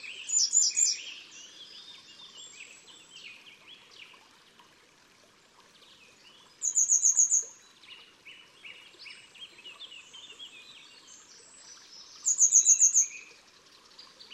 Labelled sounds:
Grey Wagtail (Motacilla cinerea)
- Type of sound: song